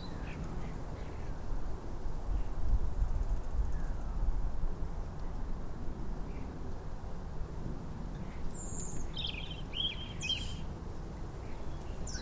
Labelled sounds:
European Robin (Erithacus rubecula)
- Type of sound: song